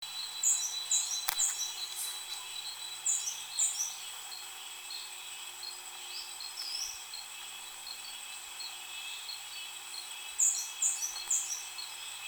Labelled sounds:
Rufous-breasted Hermit (Glaucis hirsutus)
- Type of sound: song
- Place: Jandaíra, Bahia, Brazil
- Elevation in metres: 130
- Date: 2014-03-24 06:00